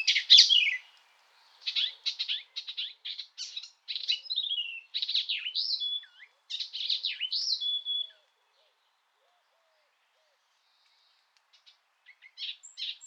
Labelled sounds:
Icterine Warbler (Hippolais icterina)
- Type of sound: song